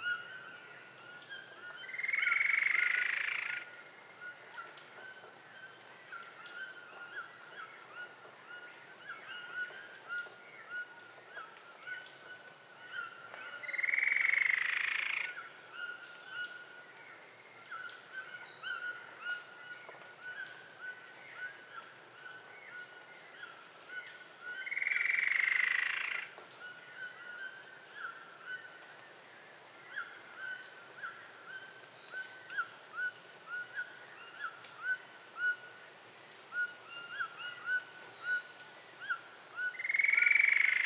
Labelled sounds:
Spot-backed Antwren (Herpsilochmus dorsimaculatus)
- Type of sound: song